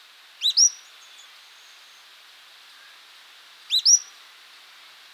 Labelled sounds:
Cordilleran Flycatcher (Empidonax occidentalis)
- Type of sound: call
- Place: Colorado (near Telluride), San Miguel County, Colorado, United States
- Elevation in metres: 2700
- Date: 2017-07-02 10:31
- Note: A Cordilleran Flycatcher giving its "position note" in the parking lot of the Mountainside Inn